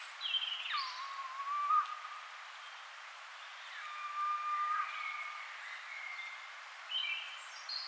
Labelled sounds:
Short-toed Snake Eagle (Circaetus gallicus)
- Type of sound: call
- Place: Quinçay, Vienne, Nouvelle-Aquitaine, France
- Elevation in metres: 130
- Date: 2020-04-09 16:31